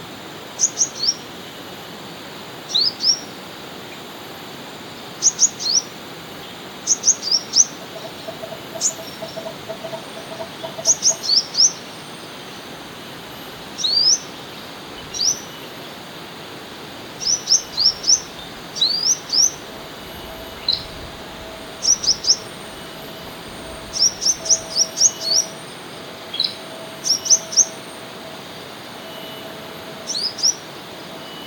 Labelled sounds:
Ruby-cheeked Sunbird (Chalcoparia singalensis)
- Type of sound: call
- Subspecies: singalensis
- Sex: male
- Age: adult
- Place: Peninsular Malaysia (near Ipoh), Negeri Perak, Malaysia
- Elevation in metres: 140
- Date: 2020-08-17 09:45
- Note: These are from call recordings made of a self-feeding, immature male. Different sources have described song and calls in different ways with trills, chirps and a variety of other notes. I have heard much variation in the calls and songs. One call used has some similarity in the sonogram but are used in a variety of different ways - as single notes, 0.2 seconds long. These can be used as coupled notes (2-5 notes) in a run. Finally the same call can be extended (up to 0.4 seconds) to give a longer drawn-out call or slurred note. There is a group of sharper, briefer (0.1 seconds), higher frequency calls that are often used in runs of 3-6 notes